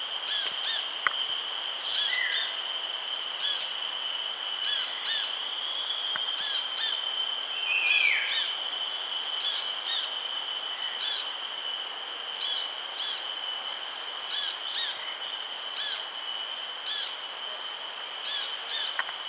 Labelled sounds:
Brown-throated Sunbird (Anthreptes malacensis)
- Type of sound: call
- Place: Kent Ridge Park, Singapore
- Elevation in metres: 30
- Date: 2020-06-26 10:39
- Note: An adult female and shaking its wings, almost like a begging juvenile bird. A behaviour I've not seen before. Did not seem like it was challenging any potential threat and it just flew off eventually